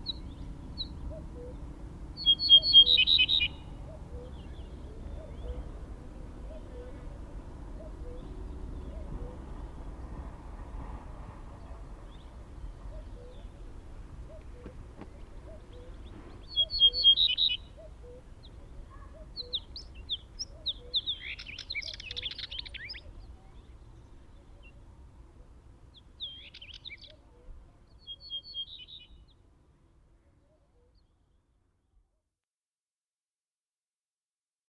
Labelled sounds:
Grey-necked Bunting (Emberiza buchanani)
- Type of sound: song